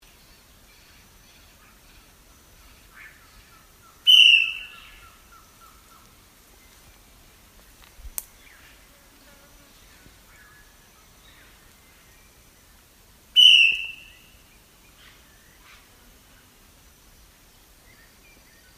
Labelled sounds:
Brown Tinamou (Crypturellus obsoletus)
- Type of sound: call
- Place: Parque Provincial Cruce Caballero, San Pedro, Misiones, Argentina
- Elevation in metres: 650
- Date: 2016-12-12 12:30
- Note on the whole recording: Bird calling from ground in Araucaria forest maybe 25m away judging by volume. Same bird as XC366493. Amplified with Audacity